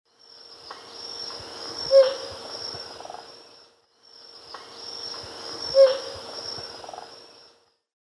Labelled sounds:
Spangled Cotinga (Cotinga cayana)
- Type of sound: song, displaying male
- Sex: male
- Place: Madre de Dios: Río Madre de Dios, 15 km E of Puerto Maldonado, Peru
- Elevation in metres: 200
- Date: 2000-07-20 17:15